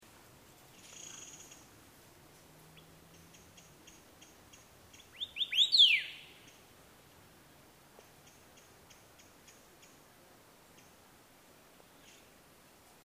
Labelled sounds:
White-eared Sibia (Heterophasia auricularis)
- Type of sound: call, song
- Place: Heping District, Taichung City, Taiwan
- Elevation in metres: 2000
- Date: 2010-12-02 15:47